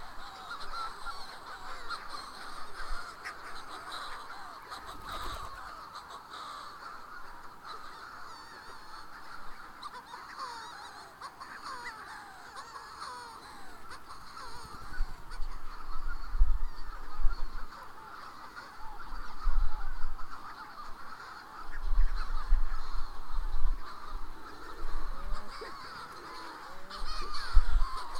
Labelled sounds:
Manx Shearwater (Puffinus puffinus)